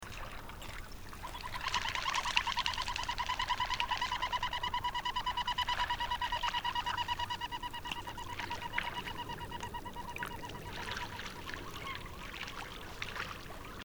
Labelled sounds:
Surf Scoter (Melanitta perspicillata)
- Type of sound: wing noise
- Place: Cattle Point, San Juan Island, San Juan Co., Washington, United States
- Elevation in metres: 0
- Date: 2011-04-22 12:30
- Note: wing noise from a male bird taking off